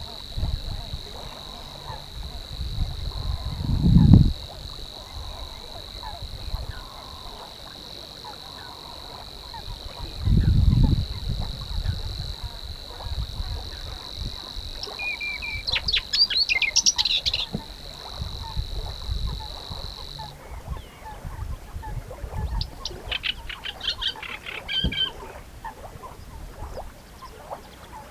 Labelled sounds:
Moustached Warbler (Acrocephalus melanopogon)
- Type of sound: song